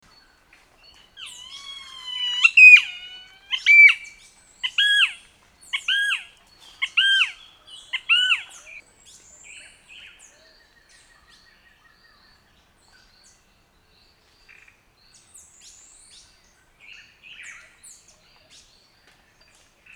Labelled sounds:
White-throated Woodcreeper (Xiphocolaptes albicollis)
- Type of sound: call, song
- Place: Intervales State Park, Sao Paolo, Brazil
- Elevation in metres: 850
- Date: 2014-09-30 17:20
- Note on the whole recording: natural vocalizations; songs (and a couple of calls) from four different birds interacting (but not aggressively) while moving through old secondary forest